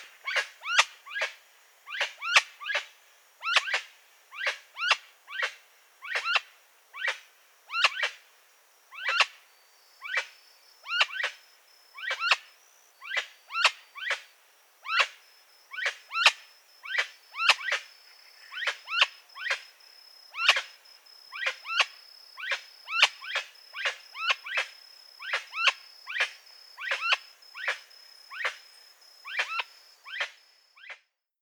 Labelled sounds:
Colombian Chachalaca (Ortalis columbiana)
- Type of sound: alarm call, call
- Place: RNA Arrierito Anqioqueño, Anorí, Antioquia, Colombia
- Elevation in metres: 1600
- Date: 2020-03-08 16:30
- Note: same ind. as XC534012